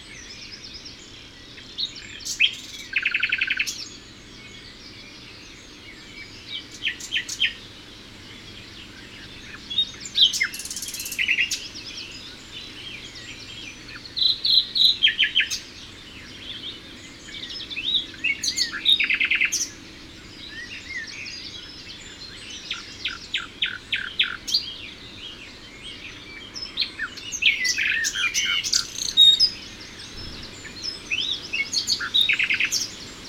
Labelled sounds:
Common Nightingale (Luscinia megarhynchos)
- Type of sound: song